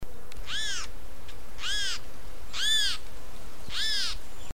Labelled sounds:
Spotted Towhee (Pipilo maculatus)
- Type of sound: call
- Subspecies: magnirostris
- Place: Sierra Los Pinos above San Antonio de la Sierra, Baja Sur, Mexico
- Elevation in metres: 1600
- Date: 2007-03-20 10:00